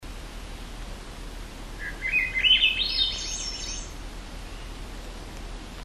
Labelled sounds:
Swainson's Thrush (Catharus ustulatus)